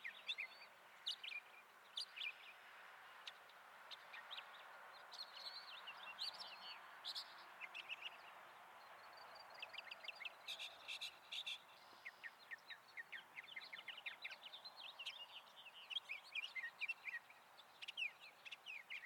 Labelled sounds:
Northern Mockingbird (Mimus polyglottos)
- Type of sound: song